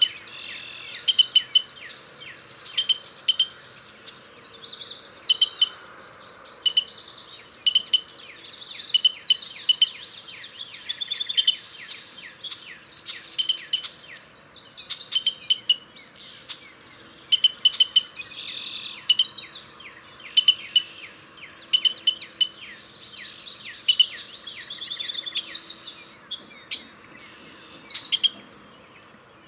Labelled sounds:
Virginia Rail (Rallus limicola)
- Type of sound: call